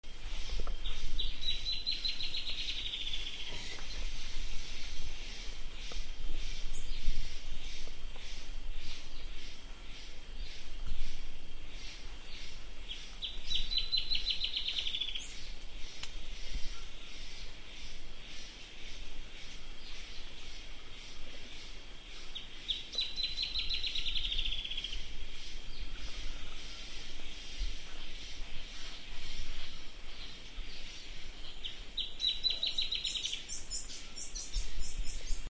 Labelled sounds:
Striated Antbird (Drymophila devillei)
- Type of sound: song
- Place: Brazil Cristalino Jungle Lodge, MT, Brazil
- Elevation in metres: 260
- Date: 2011-09-18 07:50